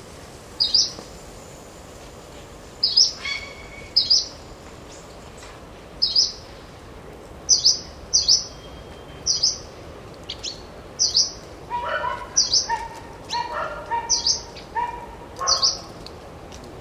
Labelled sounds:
Hume's Leaf Warbler (Phylloscopus humei)
- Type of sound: call